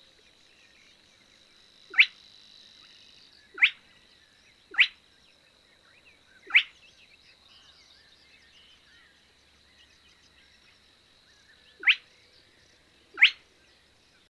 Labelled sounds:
Spotted Crake (Porzana porzana)
- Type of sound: song